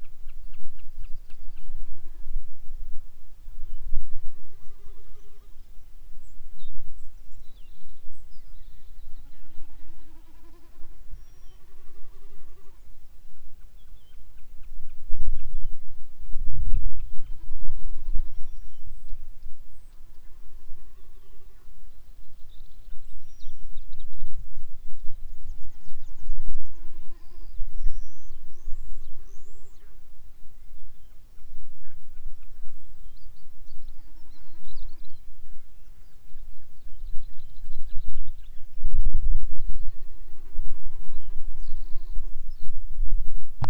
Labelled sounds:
Common Snipe (Gallinago gallinago)
- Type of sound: song